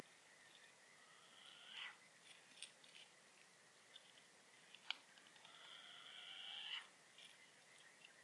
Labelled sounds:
Short-eared Owl (Asio flammeus)
- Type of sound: call, flight call, wing-clapping
- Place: Lawki Swamp, Biebrza NP, Gm. Trzcianne, moniecki, podlaskie, Poland
- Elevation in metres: 100
- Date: 2020-05-19 22:10
- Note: SM4, 2 calls and 1 wing-clapping